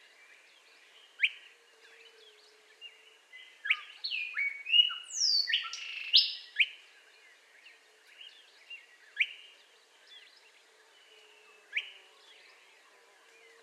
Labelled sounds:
Sinaloa Wren (Thryophilus sinaloa)
- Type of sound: song